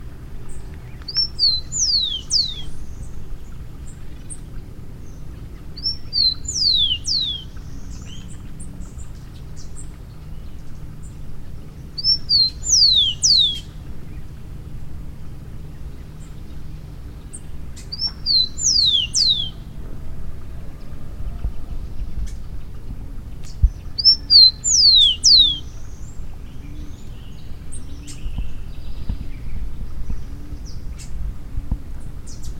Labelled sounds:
Rufous-collared Sparrow (Zonotrichia capensis)
- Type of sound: song
- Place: Copacabana, Copacabana, Antioquia, Colombia
- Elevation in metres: 1500
- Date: 2016-01-28 08:00